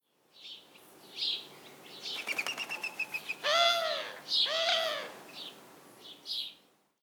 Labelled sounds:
Eurasian Collared Dove (Streptopelia decaocto)
- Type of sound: flight call, wing beats
- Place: Gmina Krzemieniewo (near Bojanice), leszczyński, wielkopolskie, Poland
- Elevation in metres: 100
- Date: 2021-08-10 06:05